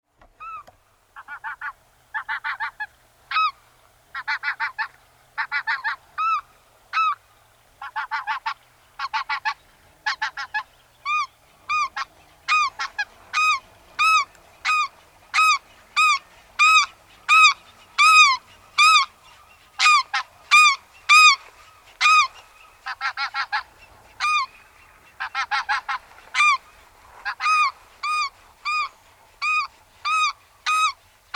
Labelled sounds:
Greater White-fronted Goose (Anser albifrons)
- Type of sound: call
- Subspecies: frontalis
- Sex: female, male
- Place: Russkny Kushka Spit, Anadyrsky District, Chukotka Autonomous Okrug, Russian Federation
- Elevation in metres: 10
- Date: 2017-06-10 06:30
- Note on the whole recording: Stressed over two Brown Bears seeking food close to breeding site. Circling over the site